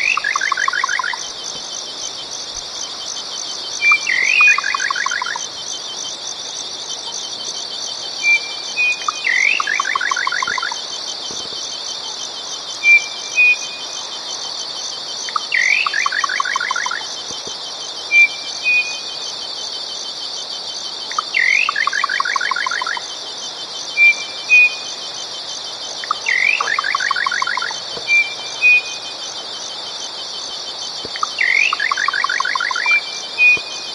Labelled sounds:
Striped Cuckoo (Tapera naevia)
- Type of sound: song